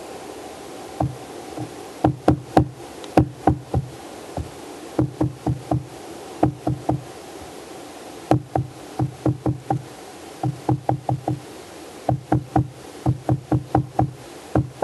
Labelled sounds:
Black Woodpecker (Dryocopus martius)
- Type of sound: drumming